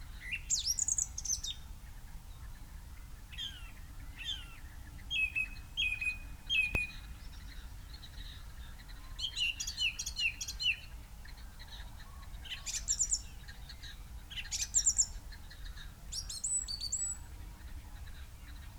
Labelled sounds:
Song Thrush (Turdus philomelos)
- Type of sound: song